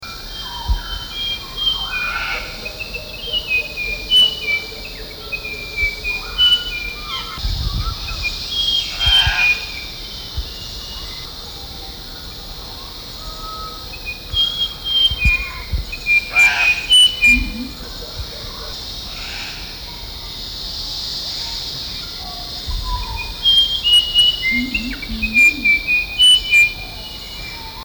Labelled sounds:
Northern Fantail (Rhipidura rufiventris)
- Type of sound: song
- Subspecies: gularis
- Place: D'Entrecasteaux Archipelago, Fergusson, Nade, Papua New Guinea
- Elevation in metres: 20